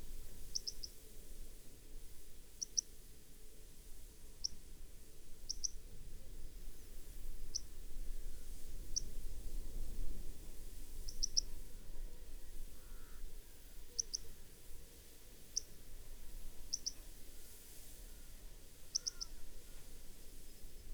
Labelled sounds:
Corn Bunting (Emberiza calandra)
- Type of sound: call